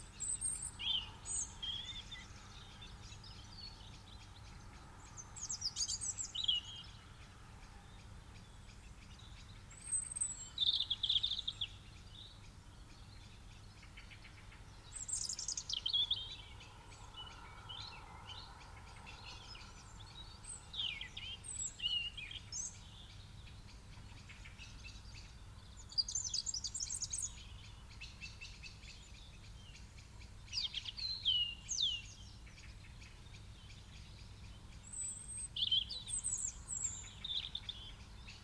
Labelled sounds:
European Robin (Erithacus rubecula)